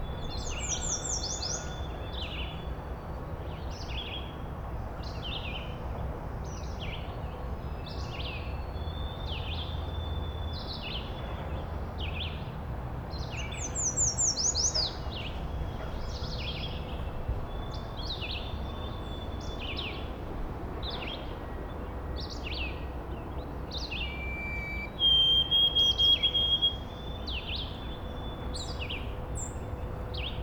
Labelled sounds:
White-throated Sparrow (Zonotrichia albicollis)
- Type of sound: song